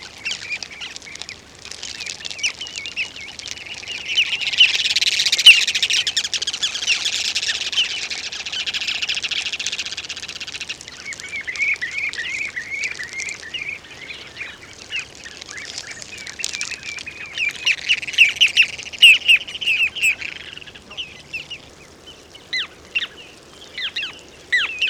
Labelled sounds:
Ruddy Turnstone (Arenaria interpres)